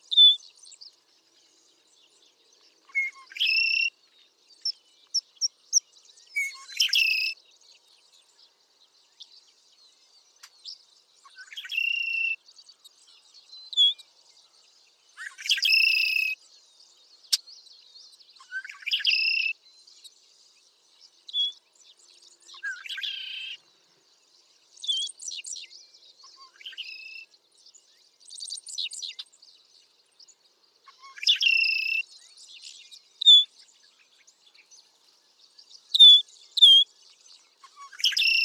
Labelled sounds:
Red-winged Blackbird (Agelaius phoeniceus)
- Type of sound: song